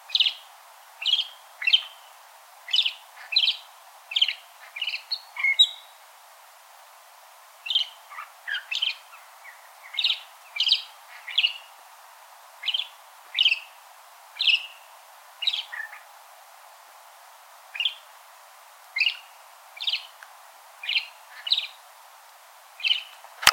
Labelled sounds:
Great Grey Shrike (Lanius excubitor)
- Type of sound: song